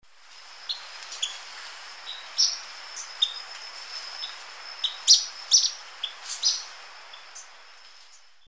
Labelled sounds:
Ornate Flycatcher (Myiotriccus ornatus)
- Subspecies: stellatus